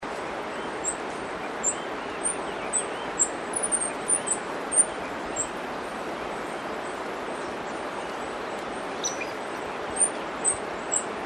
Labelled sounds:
Grey-chinned Hermit (Phaethornis griseogularis)
- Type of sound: call, song
- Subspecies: porcullae
- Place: El Airo, Espindola, Loja, Ecuador
- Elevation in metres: 1800
- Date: 2013-01-10 11:30